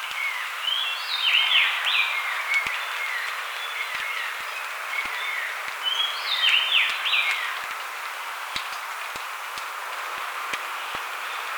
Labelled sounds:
Spot-breasted Wren (Pheugopedius maculipectus)
- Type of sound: song